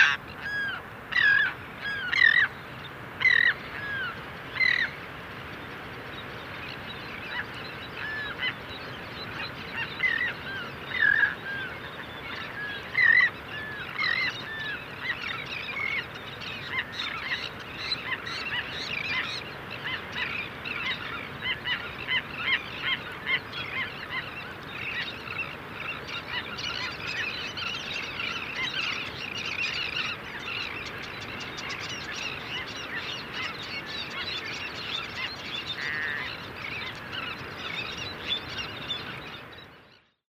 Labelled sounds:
Royal Tern (Thalasseus maximus)
- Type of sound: flight call